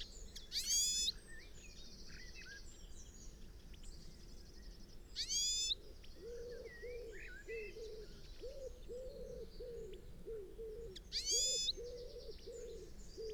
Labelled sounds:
European Goldfinch (Carduelis carduelis)